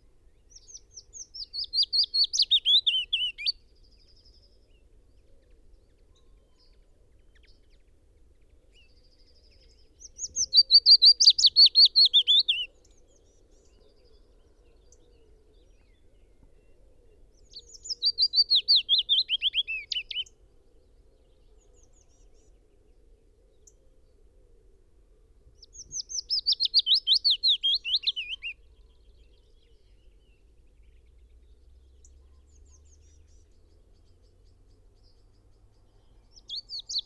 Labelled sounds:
Willow Warbler (Phylloscopus trochilus)
- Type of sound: song